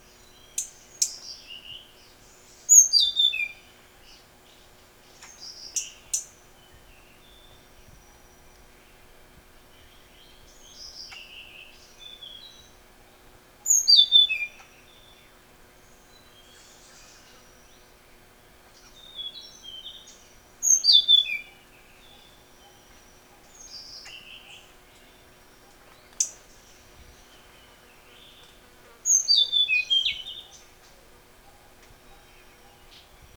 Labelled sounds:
Hainan Blue Flycatcher (Cyornis hainanus)